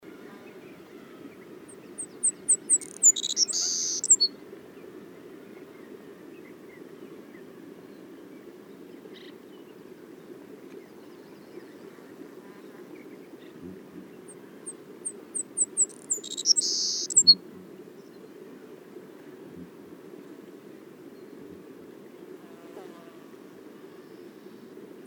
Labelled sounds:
Savannah Sparrow (Passerculus sandwichensis)
- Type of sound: song
- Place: Gilmer RanchElko County, Nevada, United States
- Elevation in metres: 1800
- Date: 2019-06-11 11:29